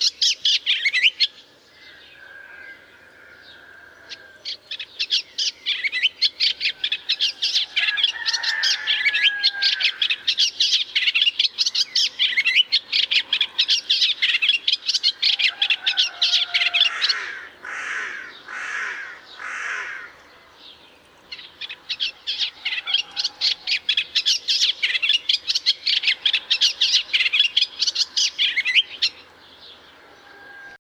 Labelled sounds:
Eastern Olivaceous Warbler (Iduna pallida)
- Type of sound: song